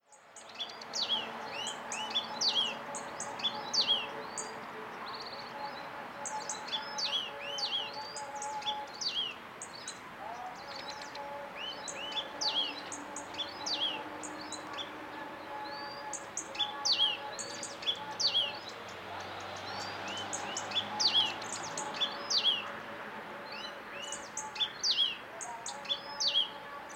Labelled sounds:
Groundscraper Thrush (Turdus litsitsirupa)
- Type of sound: song
- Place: Yaya Africa Athletics Village, Ethiopia
- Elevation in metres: 2800
- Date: 2019-04-06 07:00
- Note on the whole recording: Two birds present; one singing loudly from building roof. High pass filter at 1500Hz applied to reduce noisy road hum